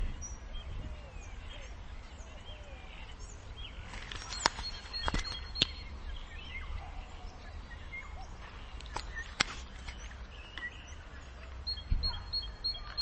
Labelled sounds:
Common Starling (Sturnus vulgaris)
- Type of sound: song
- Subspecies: vulgaris
- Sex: male
- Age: adult
- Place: Gmina Kęty (near Kęty), Powiat oświęcimski, Małopolskie, Poland
- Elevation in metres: 280
- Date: 2021-05-26 19:10
- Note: 4 males, at least 2 singing. Mimicry of Golden Oriole